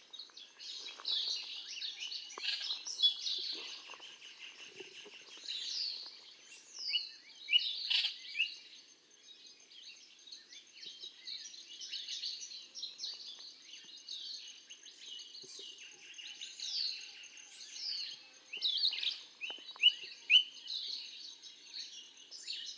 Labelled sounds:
Streak-backed Oriole (Icterus pustulatus)
- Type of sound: dawn song